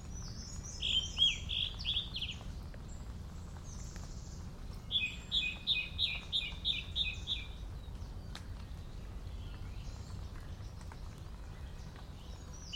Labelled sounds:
Zappey's Flycatcher (Cyanoptila cumatilis)
- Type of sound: song